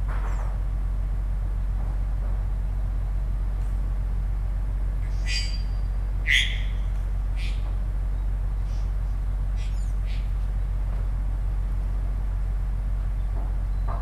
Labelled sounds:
Three-wattled Bellbird (Procnias tricarunculatus)
- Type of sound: song